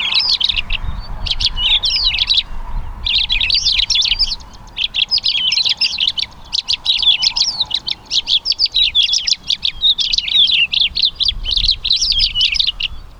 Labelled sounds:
Melodious Lark (Mirafra cheniana)